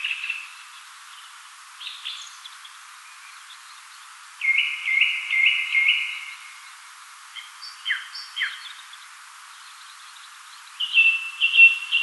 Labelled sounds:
Song Thrush (Turdus philomelos)
- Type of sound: song